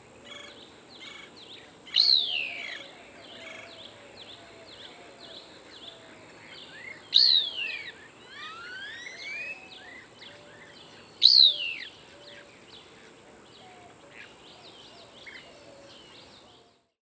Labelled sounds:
Couch's Kingbird (Tyrannus couchii)
- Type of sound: call